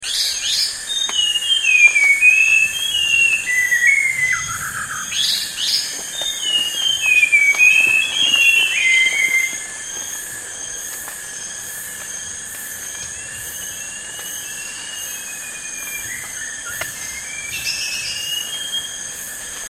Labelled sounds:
Visayan Shama (Copsychus superciliaris)
- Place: Mt Kanla-on, Negros, Philippines
- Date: 2009-04-29 06:00